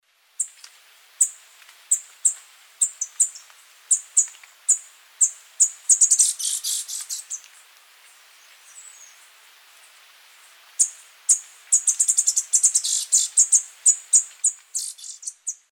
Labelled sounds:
Slate-throated Whitestart (Myioborus miniatus)
- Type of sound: call
- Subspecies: ballux
- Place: Napo: 'Cabañas San Isidro', 1-2 km SW Cosanga, Ecuador
- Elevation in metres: 2000